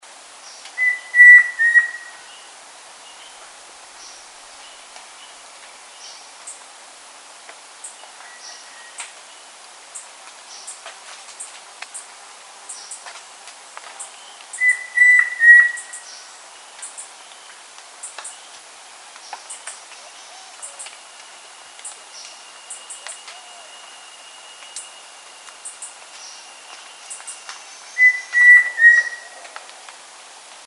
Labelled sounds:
Yellow-breasted Antpitta (Grallaria flavotincta)
- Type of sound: song
- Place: Mindo Cloudforest Reserve, San Tadeo, Pichincha, Ecuador
- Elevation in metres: 1800
- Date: 2001-12-02 06:30